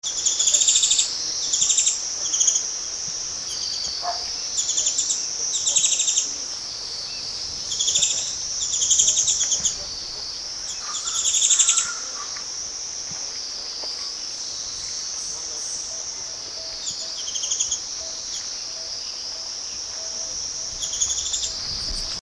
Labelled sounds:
Long-tailed Sibia (Heterophasia picaoides)
- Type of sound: call
- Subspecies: picaoides
- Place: Narphung, Trashigang, Bhutan
- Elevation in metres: 2100
- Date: 2012-11-21 11:00
- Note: One of several birds moving about the edge of the road in open forest